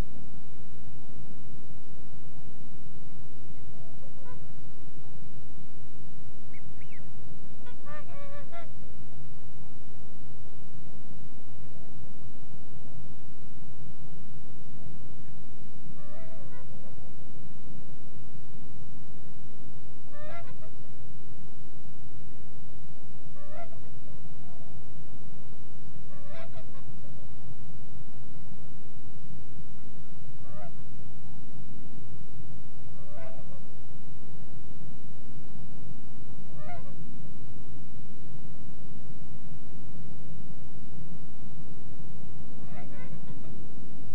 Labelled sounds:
Whooper Swan (Cygnus cygnus)
- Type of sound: nocturnal flight call